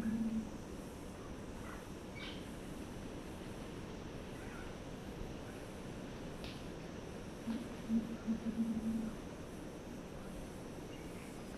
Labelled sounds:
Goliath Imperial Pigeon (Ducula goliath)
- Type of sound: song